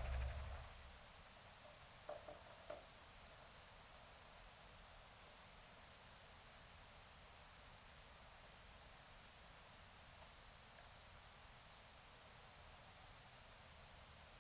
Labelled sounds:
White-rumped Swift (Apus caffer)